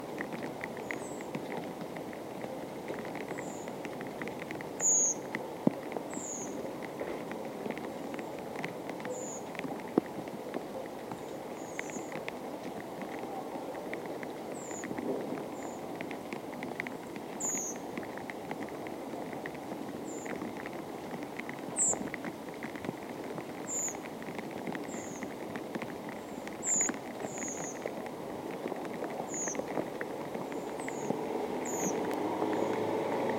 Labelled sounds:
Redwing (Turdus iliacus)
- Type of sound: call, flight call, nocturnal flight call
- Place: Great Britain (near Meppershall), Central Bedfordshire, England, United Kingdom
- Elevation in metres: 70
- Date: 2019-10-14 21:02
- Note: Recorder runs all night. No modification to recording - heavy nocturnal movement of Redwing during light rain shower